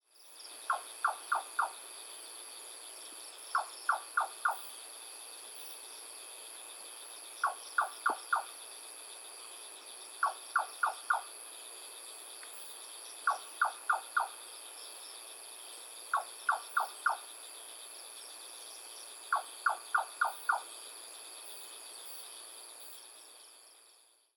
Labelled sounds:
Andaman Nightjar (Caprimulgus andamanicus)
- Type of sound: song
- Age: adult
- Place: South Andaman (near Port Blair), Andaman and Nicobar Islands, India
- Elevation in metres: 20
- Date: 2022-12-14 16:30